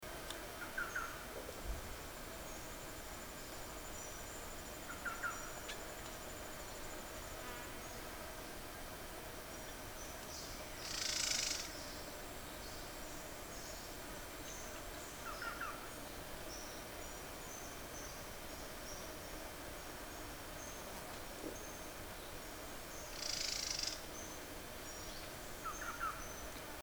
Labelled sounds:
Orange-breasted Trogon (Harpactes oreskios)
- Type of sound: song
- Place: Prey Srorng Community Forest, Oddar Meanchey Province, Cambodia
- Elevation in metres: 60
- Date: 2010-11-17 10:20